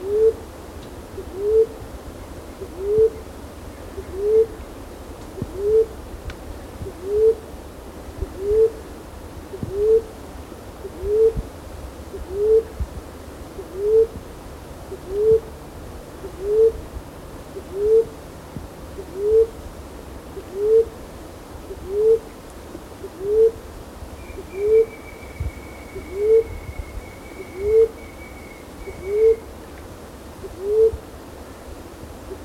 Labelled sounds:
Maroon-chested Ground Dove (Paraclaravis mondetoura)
- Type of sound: song